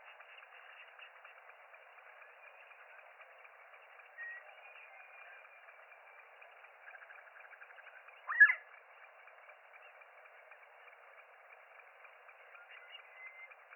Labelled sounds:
Elegant Quail (Callipepla douglasii)
- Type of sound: song